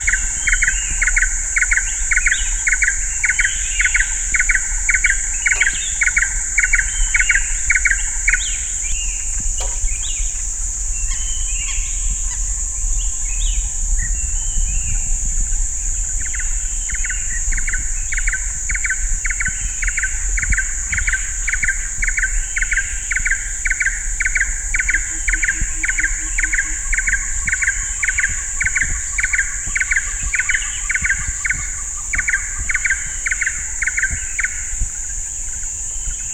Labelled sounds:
Blue-eared Barbet (Psilopogon duvaucelii)
- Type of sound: call
- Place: Song Phi Nong, Kaeng Krachan District, Phetchaburi, Thailand
- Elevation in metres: 110
- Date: 2022-02-01 08:00